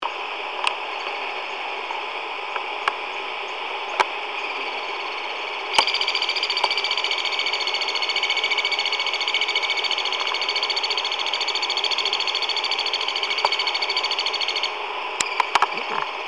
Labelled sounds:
Rufous-bellied Woodpecker (Dendrocopos hyperythrus)
- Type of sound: call
- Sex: male
- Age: adult
- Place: Kanpetlet (near Nghka), Mindat, Chin State, Myanmar
- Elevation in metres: 2900
- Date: 2017-02-03 13:00